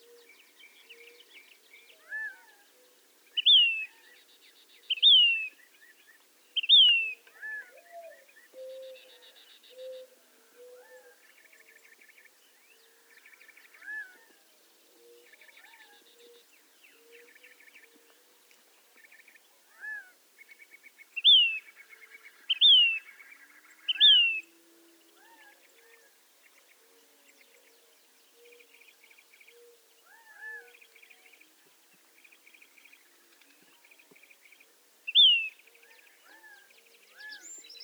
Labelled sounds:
Say's Phoebe (Sayornis saya)
- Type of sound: song